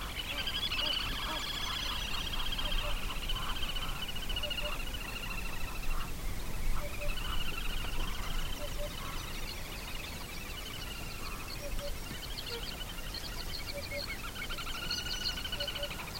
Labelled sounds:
Little Grebe (Tachybaptus ruficollis)
- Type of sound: call